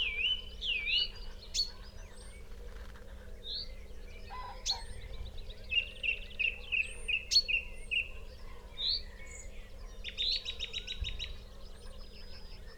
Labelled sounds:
Song Thrush (Turdus philomelos)
- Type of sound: song